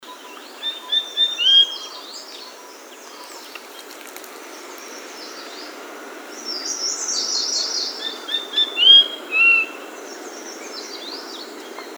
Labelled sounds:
Indochinese Cuckooshrike (Lalage polioptera)
- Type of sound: song
- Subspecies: polioptera
- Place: east of Ho Tuyen Lam Lake, Dalat Plateau, Lam Ha District, Lâm Đồng, Vietnam
- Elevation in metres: 1500
- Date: 2014-03-04 07:26